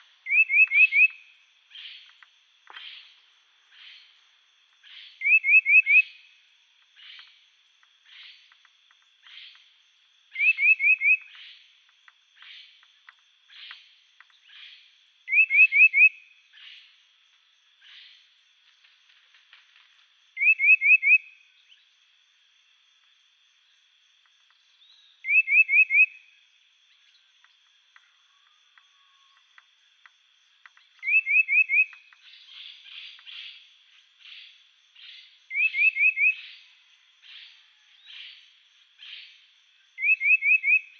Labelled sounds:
Yellow-browed Shrike-Vireo (Vireolanius eximius)
- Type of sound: song
- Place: Reinita Cielo Azul ProAves Reserve, Santander, Colombia
- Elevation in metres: 1000
- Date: 2016-12-25 17:00